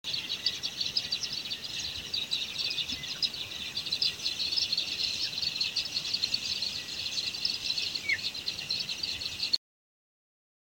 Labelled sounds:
Clarke's Weaver (Ploceus golandi)
- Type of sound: song
- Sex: female, male
- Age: adult
- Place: Dakatcha woodlands, Kilifi County, Kenya
- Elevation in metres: 140
- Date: 2023-06-26 7:55
- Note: a group of about 400 birds in marshes, recorded by james apolloh